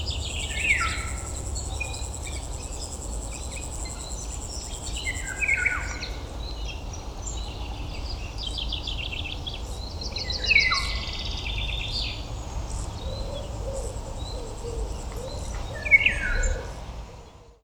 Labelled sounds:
Eurasian Golden Oriole (Oriolus oriolus)
- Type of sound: song